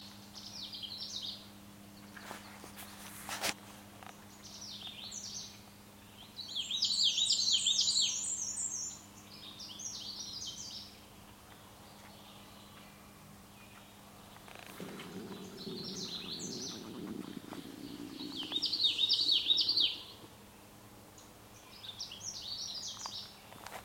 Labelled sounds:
Canada Warbler (Cardellina canadensis)
- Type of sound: song
- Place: Brantford, Brant County, Ontario, Canada
- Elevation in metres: 240
- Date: 2015-06-07 06:30
- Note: Decent recording but target species is in background. COYE and Black and White Warbler are louder in this recording. Adding to Xeno Canto because ebird flagged as rare. This was recorded by the roadside in a swamp that was mostly deciduous with a few cedar trees. There were two singing. One either side of the road